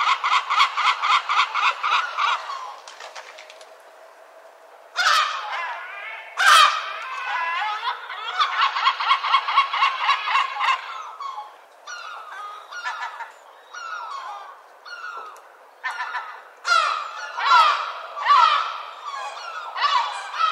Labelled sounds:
Lesser Black-backed Gull (Larus fuscus)